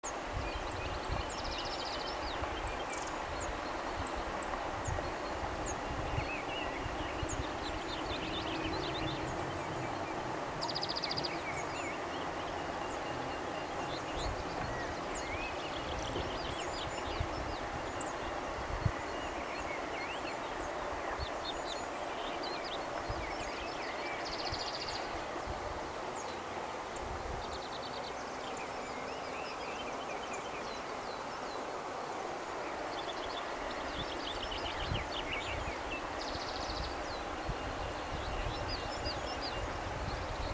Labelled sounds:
Eastern Bonelli's Warbler (Phylloscopus orientalis)
- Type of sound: song
- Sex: male
- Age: adult
- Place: Korkuteli, Antalya, Turkey
- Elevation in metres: 1900
- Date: 2023-05-09 10:00
- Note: 2, 11 sec